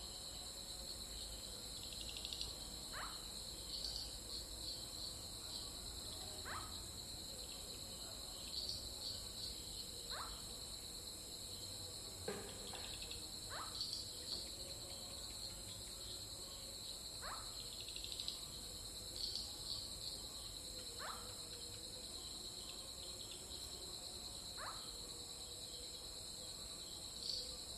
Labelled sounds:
Indian Scops Owl (Otus bakkamoena)
- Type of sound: call